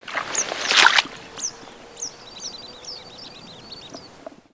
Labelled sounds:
Western Yellow Wagtail (Motacilla flava)
- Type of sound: call
- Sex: female
- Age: adult
- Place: Salekhard, Priuralsky District, Yamalo-Nenetskiy, Russian Federation
- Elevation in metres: 10
- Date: 2018-06-07 14:00